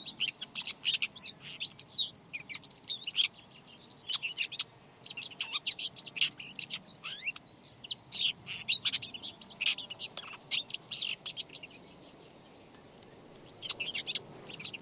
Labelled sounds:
Red-backed Shrike (Lanius collurio)